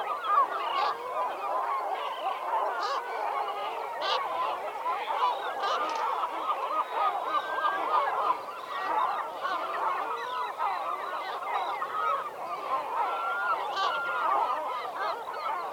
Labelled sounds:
Vega Gull (Larus vegae)
- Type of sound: call